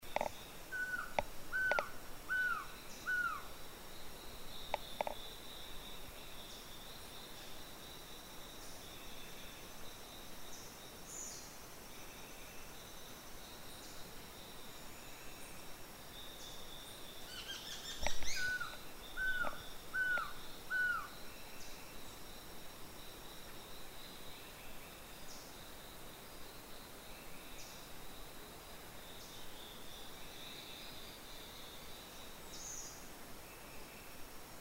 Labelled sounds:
Black-throated Trogon (Trogon rufus)
- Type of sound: song
- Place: Cerro Chucanti, Darien Province, Panama
- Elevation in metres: 900
- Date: 2008-02-27 08:00